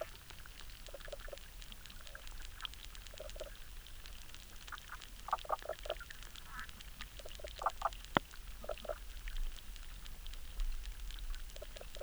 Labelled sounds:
Common Spadefoot (Pelobates fuscus)
- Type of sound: advertisement call